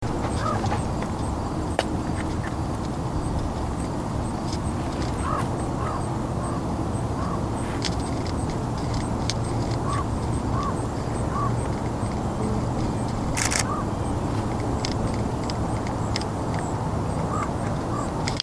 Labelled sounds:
Northern Raven (Corvus corax)
- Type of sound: flight call
- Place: Boyd Lake State Park, Larimer County, Colorado, United States
- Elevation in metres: 1500
- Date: 2015-10-03 14:00
- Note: Two birds flying high overhead. Species identity 80% certain. Recording amplified 16x